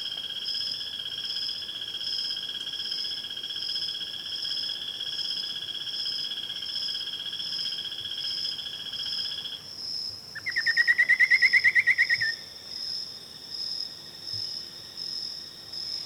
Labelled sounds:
Santa Marta Tapaculo (Scytalopus sanctaemartae)
- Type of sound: song